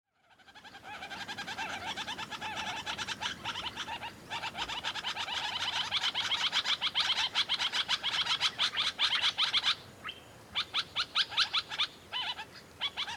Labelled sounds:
Dark-capped Bulbul (Pycnonotus tricolor)
- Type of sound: call
- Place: Makhado Local Municipality (near Louis Trichardt), Vhembe District Municipality, Limpopo, South Africa
- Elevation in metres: 1100
- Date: 2023-09-02 17:00